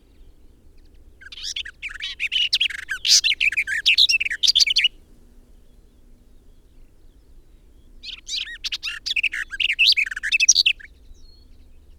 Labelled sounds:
Garden Warbler (Sylvia borin)
- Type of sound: song